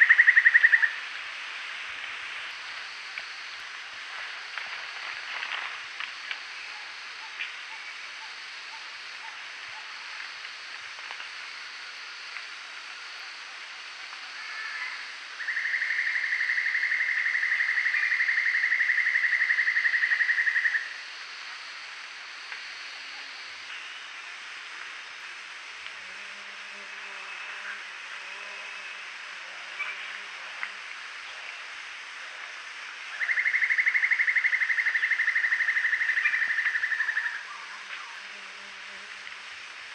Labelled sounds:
White-necked Puffbird (Notharchus hyperrhynchus)
- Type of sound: song